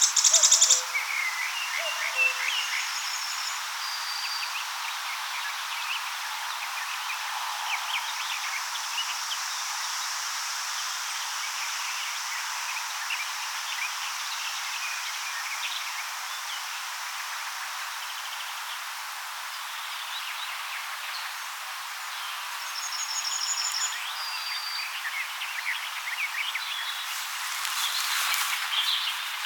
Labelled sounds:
Icterine Warbler (Hippolais icterina)
- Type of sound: song